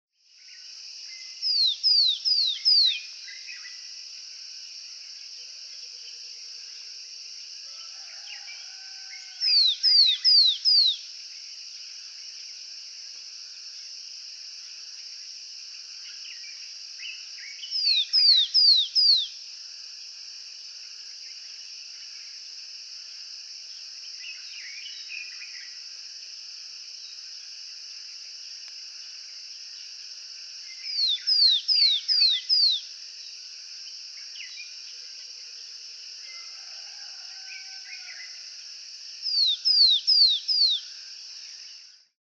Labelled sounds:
Cabanis's Bunting (Emberiza cabanisi)
- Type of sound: song
- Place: Mkushi farm region, Central province, Zambia
- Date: 2017-12-15 05:00
- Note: ID certainty 80%. Or else Golden-breasted Bunting